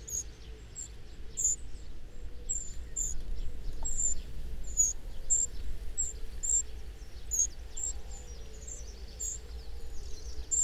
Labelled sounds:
Eurasian Wren (Troglodytes troglodytes)
- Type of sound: call